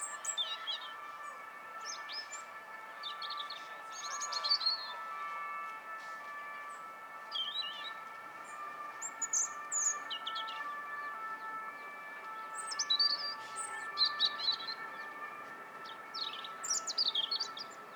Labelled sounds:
European Robin (Erithacus rubecula)
- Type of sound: song